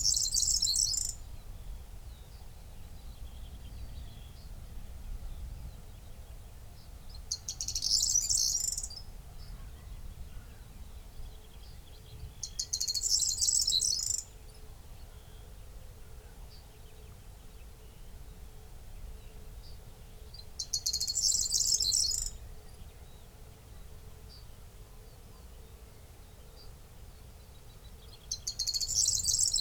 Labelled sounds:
Corn Bunting (Emberiza calandra)
- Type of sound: song